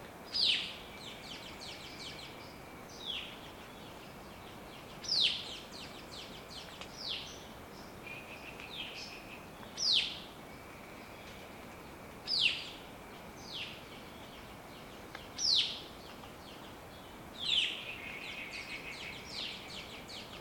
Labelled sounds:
White-capped Tanager (Sericossypha albocristata)